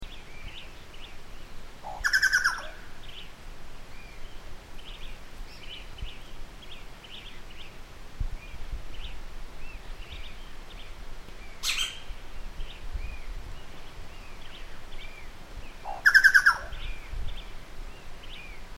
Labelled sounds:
Chucao Tapaculo (Scelorchilus rubecula)
- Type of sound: call
- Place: PN Lago Puelo, Chubut, Argentina
- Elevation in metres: 1000
- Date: 2012-02-23 10:00